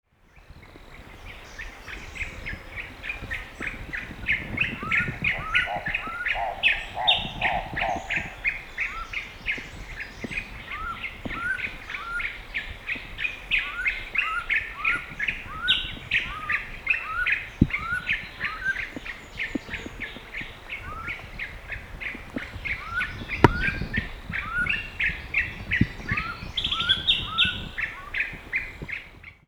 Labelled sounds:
Yellow-whiskered Greenbul (Eurillas latirostris)
- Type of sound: song
- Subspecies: latirostris
- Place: Gatwamba Forest, Kenya
- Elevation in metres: 2300
- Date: 2015-11-02 11:00